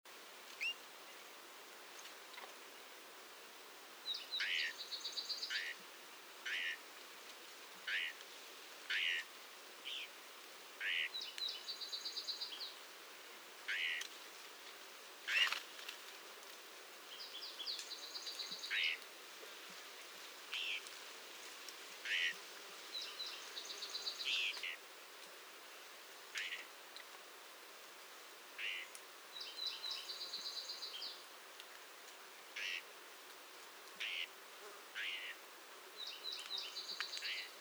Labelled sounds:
Hooded Grosbeak (Hesperiphona abeillei)
- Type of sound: call
- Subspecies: pallida
- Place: Mesa de Arturo area, above Urique, Chihuahua, Mexico
- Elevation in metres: 2100
- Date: 2013-08-12 12:42